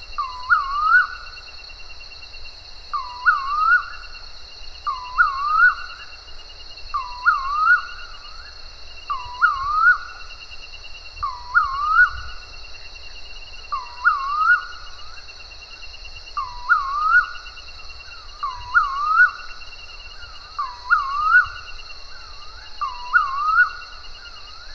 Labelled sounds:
Silky-tailed Nightjar (Antrostomus sericocaudatus)
- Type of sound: song